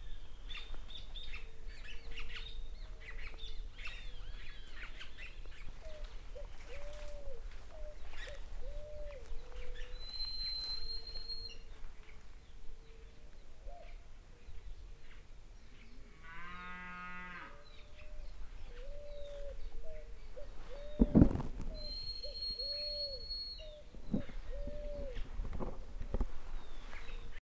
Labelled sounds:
Great Black Hawk (Buteogallus urubitinga)
- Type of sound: call